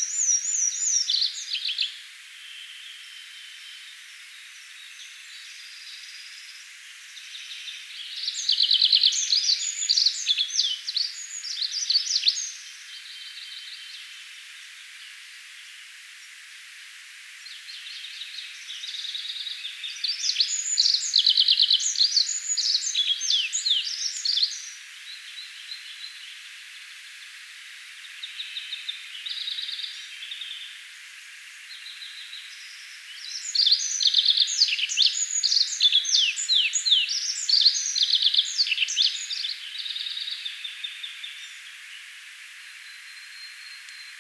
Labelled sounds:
Olive-backed Pipit (Anthus hodgsoni)
- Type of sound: song